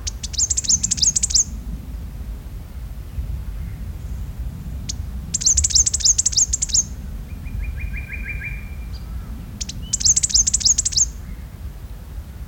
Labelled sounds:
Buff-rumped Thornbill (Acanthiza reguloides)